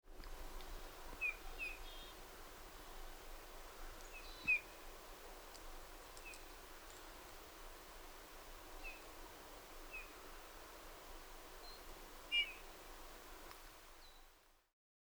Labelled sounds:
Eurasian Bullfinch (Pyrrhula pyrrhula)
- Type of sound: call
- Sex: male
- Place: Gmina Lipowiec Kościelny, mławski, mazowieckie, Poland
- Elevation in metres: 170
- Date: 2017-01-17 11:00